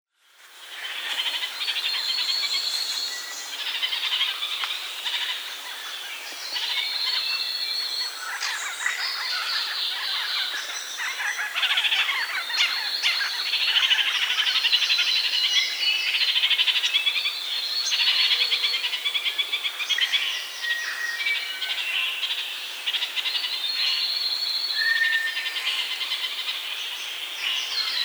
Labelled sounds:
Yellow-crowned Parakeet (Cyanoramphus auriceps)
- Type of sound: call
- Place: Waipapa Ecological Area, Pureora Forest, North Island, New Zealand
- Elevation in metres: 300
- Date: 2016-11-22 08:30